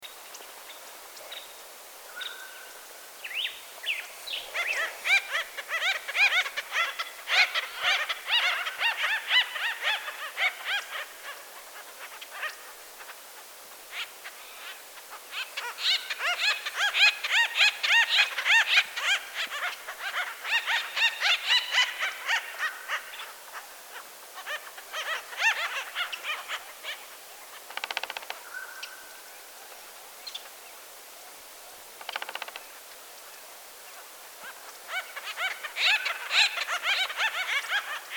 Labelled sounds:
Acorn Woodpecker (Melanerpes formicivorus)
- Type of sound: call
- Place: Big Pines Meadow, San Gabriel Mountains, Los Angeles County, California, United States
- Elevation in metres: 2100
- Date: 2015-05-08 10:15